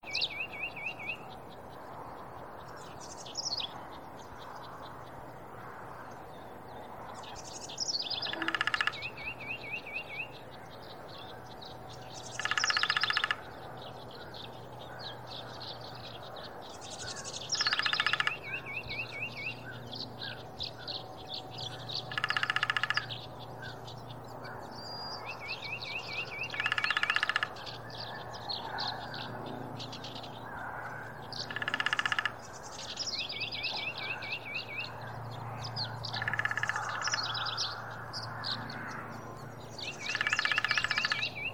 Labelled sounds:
Downy Woodpecker (Dryobates pubescens)
- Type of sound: drumming
- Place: Putah Creek Riparian Area, Davis, Yolo Cty, California, United States
- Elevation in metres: 20
- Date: 2020-03-20 08:00
- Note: drumming on loud dead branch